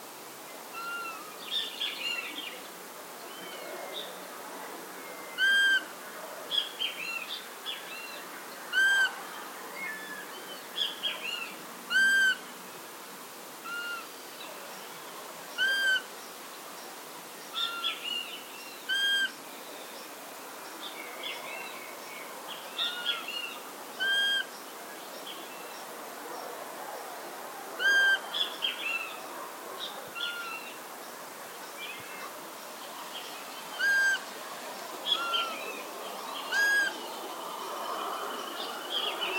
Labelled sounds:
Swainson's Flycatcher (Myiarchus swainsoni)
- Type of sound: call